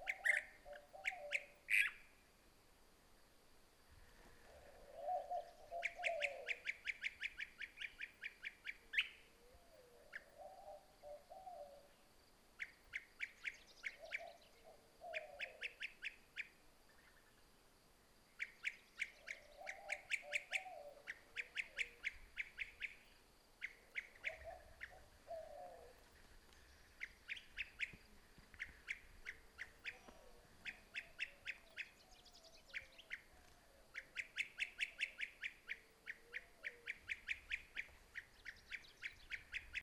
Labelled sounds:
Brown-crested Flycatcher (Myiarchus tyrannulus)
- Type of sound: call